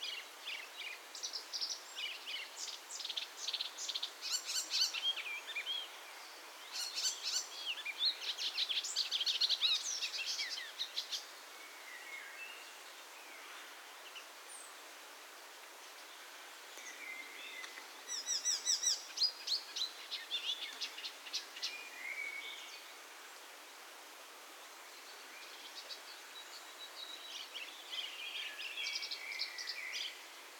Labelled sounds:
Icterine Warbler (Hippolais icterina)
- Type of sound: song